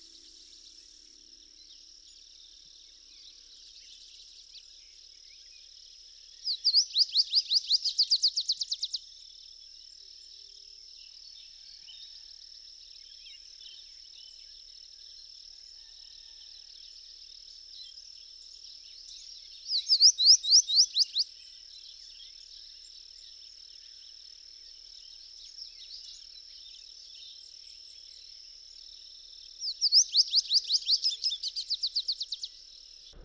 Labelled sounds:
Cinnamon-rumped Seedeater (Sporophila torqueola)
- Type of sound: song